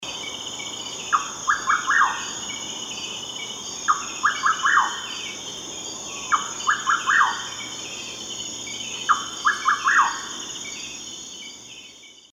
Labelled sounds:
Rufous Nightjar (Antrostomus rufus)
- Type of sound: Song
- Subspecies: rufus
- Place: Chapada do Araripe. National Forest above Crato, Brazil
- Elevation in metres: 900
- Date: 2001-11-14 18:02